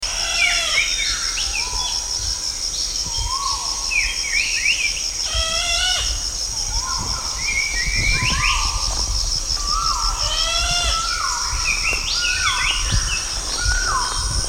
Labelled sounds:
Calayan Rail (Gallirallus calayanensis)
- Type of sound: call
- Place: Calayan, Babuyan Islands, Philippines
- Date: 2004-01-04
- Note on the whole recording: alarm calls (apparently)